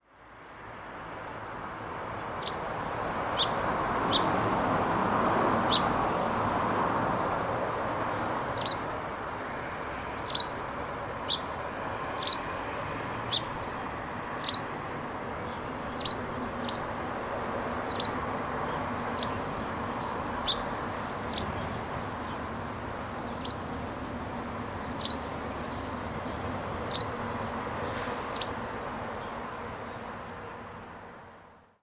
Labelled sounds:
Eurasian Tree Sparrow (Passer montanus)
- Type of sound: call
- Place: Villa Mattoni, TE, Italy
- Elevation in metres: 260
- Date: 2021-10-22 07:30
- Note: Calling from a rooftop